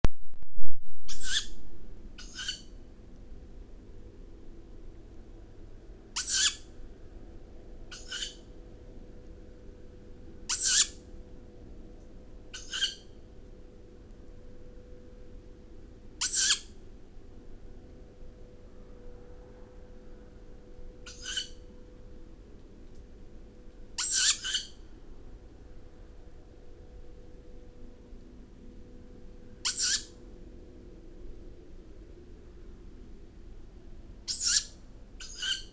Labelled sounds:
Tawny Owl (Strix aluco)
- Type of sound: call
- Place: Ryedale District (near Helperthorpe), North Yorkshire, England, United Kingdom
- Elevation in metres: 80
- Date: 2012-08-14 22:45